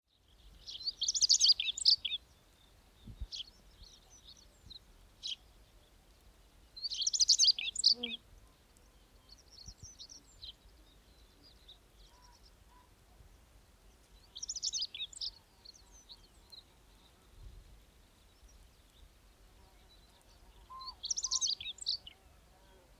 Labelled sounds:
Chestnut-eared Bunting (Emberiza fucata)
- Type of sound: song
- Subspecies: fucata
- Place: Muraviovka Park, Russian Federation
- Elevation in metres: 120
- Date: 2016-06-07 06:30